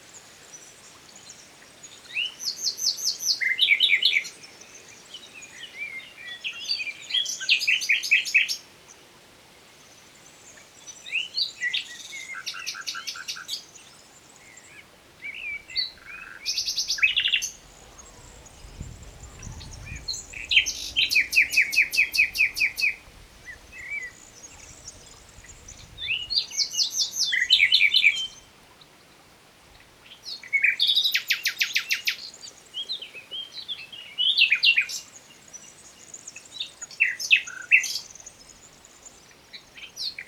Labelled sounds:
Common Nightingale (Luscinia megarhynchos)
- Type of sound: song